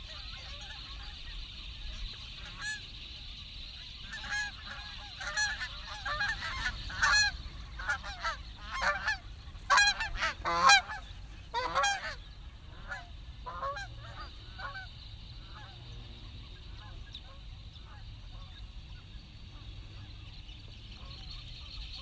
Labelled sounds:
Least Sandpiper (Calidris minutilla)